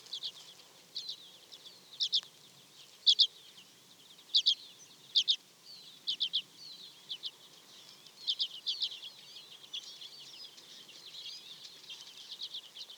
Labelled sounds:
Lesser Redpoll (Acanthis cabaret)
- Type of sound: flight call
- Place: Saint-Léger-en-Yvelines, Yvelines, Île-de-France, France
- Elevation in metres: 130
- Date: 2021-01-10 08:00